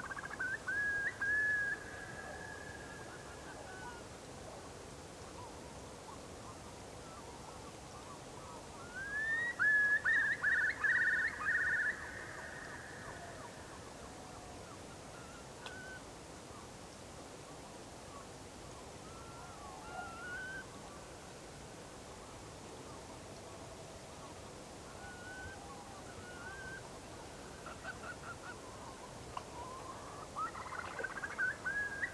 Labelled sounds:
Eurasian Curlew (Numenius arquata)